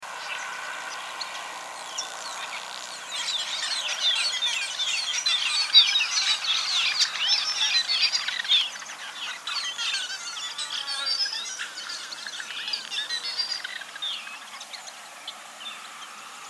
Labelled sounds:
Lesser Masked Weaver (Ploceus intermedius)
- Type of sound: call, song
- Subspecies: intermedius
- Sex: male
- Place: Road past Engikaret, Monduli, Arusha Region, Tanzania
- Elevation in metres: 1400
- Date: 2017-11-12 10:10